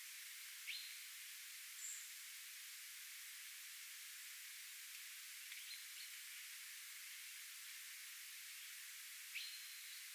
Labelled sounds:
Common Chaffinch (Fringilla coelebs)
- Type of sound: call, flight call
- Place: Siebentischwald, Augsburg, Bavarian Swabia, Bavaria, Germany
- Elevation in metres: 500
- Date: 2015-09-01 07:00